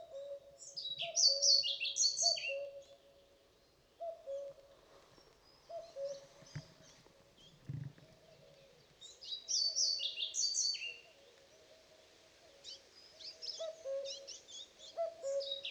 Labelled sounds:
European Pied Flycatcher (Ficedula hypoleuca)
- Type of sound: song